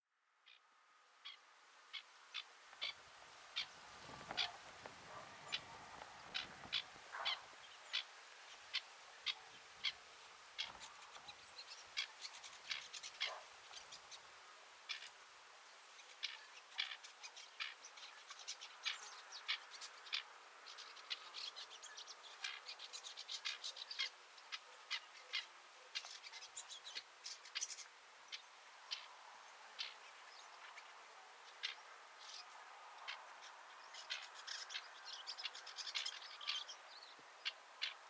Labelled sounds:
Eurasian Reed Warbler (Acrocephalus scirpaceus)
- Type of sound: call
- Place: Portmore Lough RSPB Reserve, United Kingdom
- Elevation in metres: 10
- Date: 2020-07-21 14:30
- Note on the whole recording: Rather quiet calls from adult Reed Warbler, gathering good in willow along ditch near main lough. The very quiet, stuttering (sub?)song (starting from 00:11 onwards) is, I am fairly sure, a Sedge Warbler, probably juvenile - at least one, probably two of which, were present in the same bush. High pass filter at 12db /1000Hz applied. Same Eurasian Reed Warbler is featured giving weak song in XC582308; another recording of the Sedge Warbler (sub?)song is at XC582310